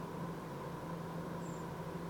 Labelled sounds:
Common Blackbird (Turdus merula)
- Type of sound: nocturnal flight call
- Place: Arrondissement de Lyon (near Champagne-au-Mont-d'Or), Rhône, Auvergne-Rhône-Alpes, France
- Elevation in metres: 280
- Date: 2023-12-07 03:30